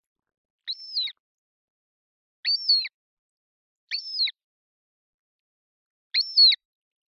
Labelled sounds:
Montagu's Harrier (Circus pygargus)
- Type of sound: begging call, flight call
- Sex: female
- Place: Powiat łowicki, województwo łódzkie, Poland
- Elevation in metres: 80
- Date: 2018-07-04 11:00
- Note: With overtone in the middle of the call in comparison to to XC437192